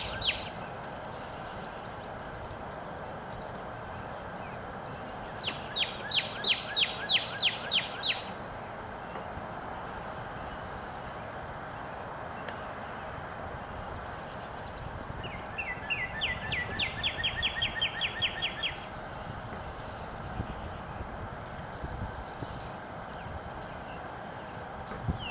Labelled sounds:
Northern Cardinal (Cardinalis cardinalis)
- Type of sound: call